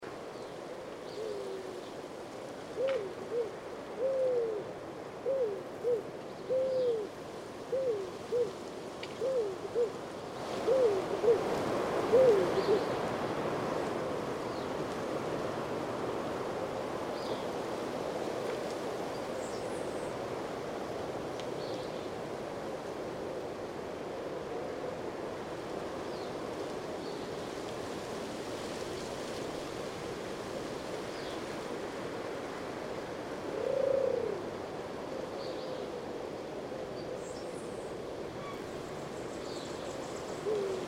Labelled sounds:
Scaly-naped Pigeon (Patagioenas squamosa)
- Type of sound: song
- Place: Christ Church, Barbados
- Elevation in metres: 10
- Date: 2019-08-25 08:00